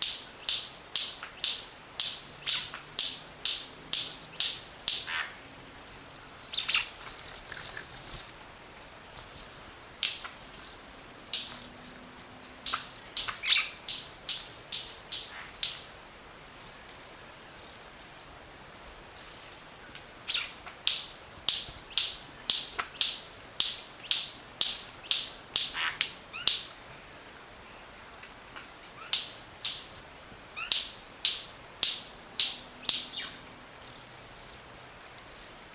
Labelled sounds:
White-bearded Manakin (Manacus manacus)